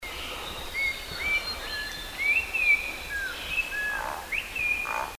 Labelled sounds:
Spot-breasted Oriole (Icterus pectoralis)
- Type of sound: song
- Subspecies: guttulatus
- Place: Finca Patracinio, Retalhuleu, Guatemala
- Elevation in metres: 750
- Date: 2013-03-05 07:00
- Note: Distant bird recorded from the canopy tower